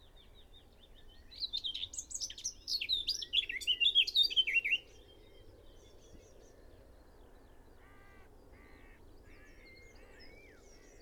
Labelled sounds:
Eurasian Blackcap (Sylvia atricapilla)
- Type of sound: song